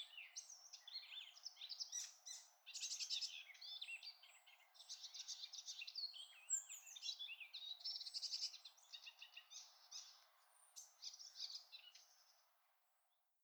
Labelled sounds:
Icterine Warbler (Hippolais icterina)
- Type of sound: song